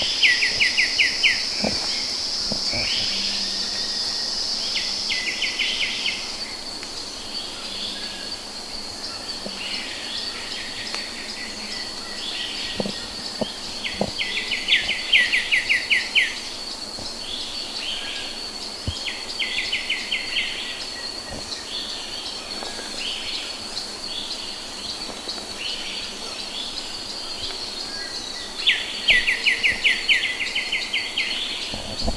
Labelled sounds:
White-winged Becard (Pachyramphus polychopterus)
- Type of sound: song